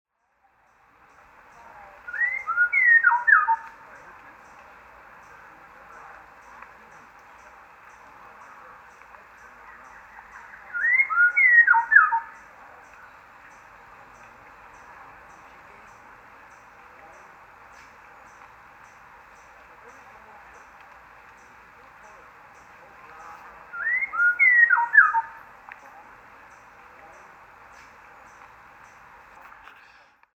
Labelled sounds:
Black-bellied Wren (Pheugopedius fasciatoventris)
- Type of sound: song
- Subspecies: melanogaster
- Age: adult
- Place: Parque Naccional Manuel Antonio, Costa Rica
- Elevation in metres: 80
- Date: 2023-05-30 08:00